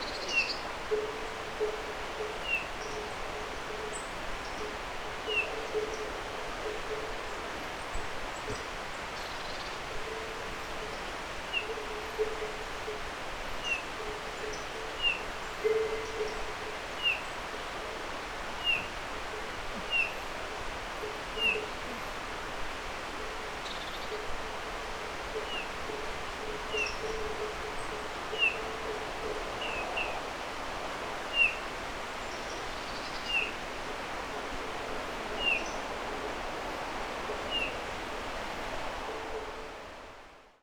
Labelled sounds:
Eurasian Bullfinch (Pyrrhula pyrrhula)
- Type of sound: song